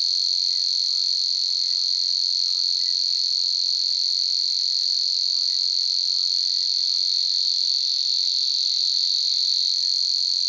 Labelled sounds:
Savi's Warbler (Locustella luscinioides)